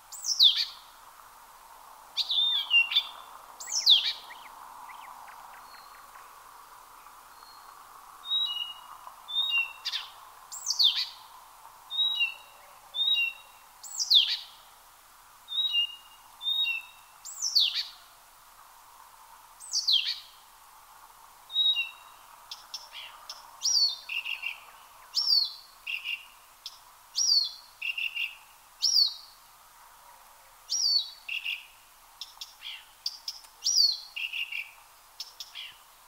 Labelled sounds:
Blyth's Reed Warbler (Acrocephalus dumetorum)